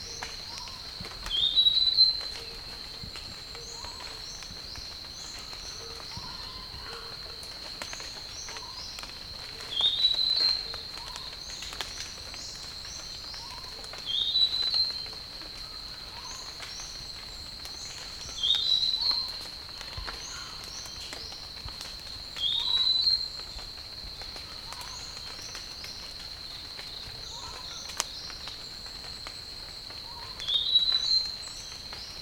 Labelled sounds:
Grey-headed Canary-flycatcher (Culicicapa ceylonensis)
- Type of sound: song
- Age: adult
- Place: Wanggameti National Park, East Sumba, Indonesia
- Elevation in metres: 950
- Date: 2019-08-09 10:00